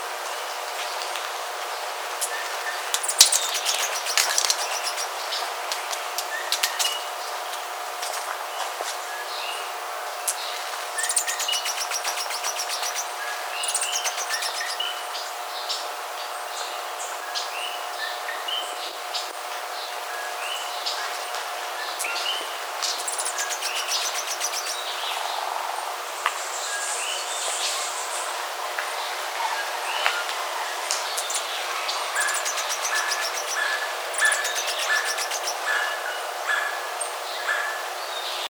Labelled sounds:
Puerto Rican Emerald (Riccordia maugaeus)
- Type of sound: song